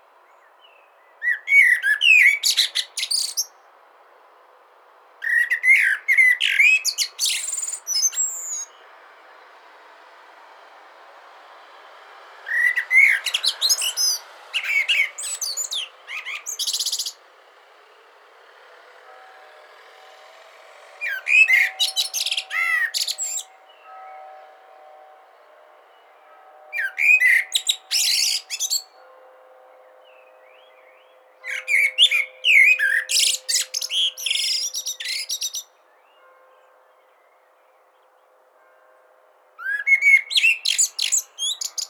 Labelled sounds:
Common Blackbird (Turdus merula)